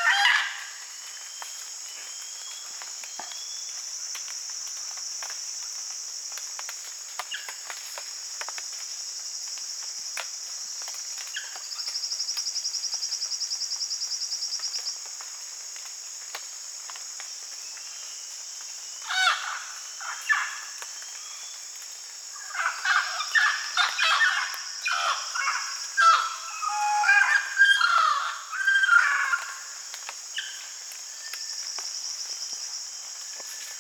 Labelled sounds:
Southern Mealy Amazon (Amazona farinosa)
- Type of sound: call